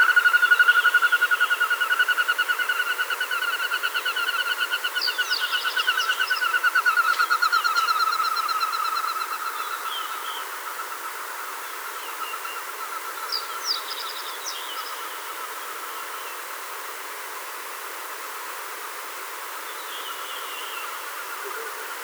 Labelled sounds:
Common Goldeneye (Bucephala clangula)
- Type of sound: song